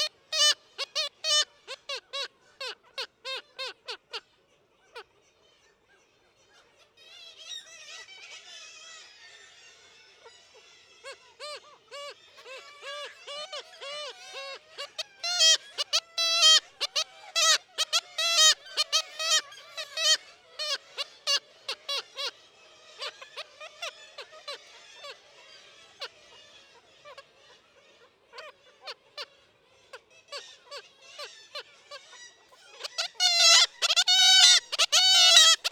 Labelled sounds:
Black-legged Kittiwake (Rissa tridactyla)
- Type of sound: call